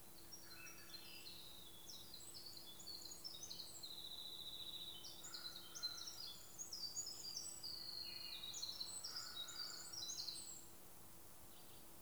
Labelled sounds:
Winter Wren (Troglodytes hiemalis)
- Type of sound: song